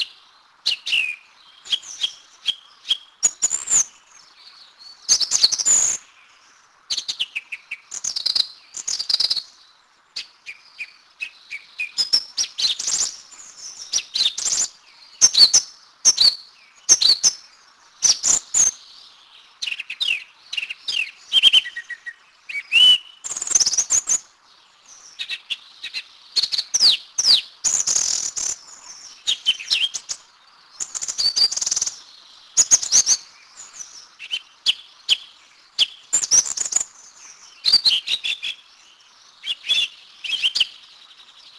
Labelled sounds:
Song Thrush (Turdus philomelos)
- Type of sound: song